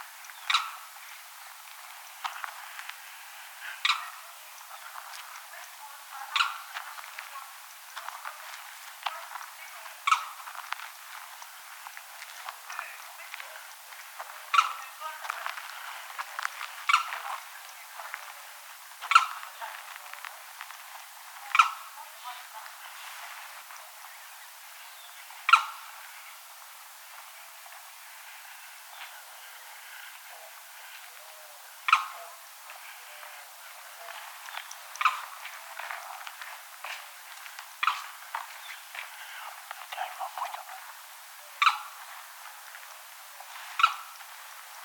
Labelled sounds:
Limpkin (Aramus guarauna)
- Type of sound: call
- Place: José de la Quintana, Santa María, Córdoba, Argentina
- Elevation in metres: 500
- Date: 2023-07-24 12:30